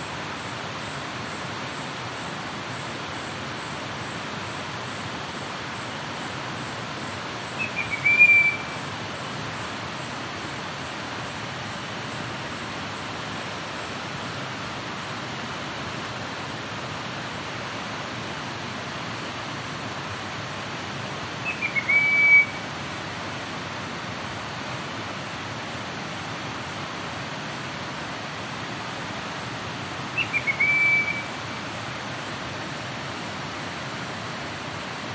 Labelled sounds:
Rusty-breasted Wren-Babbler (Gypsophila rufipectus)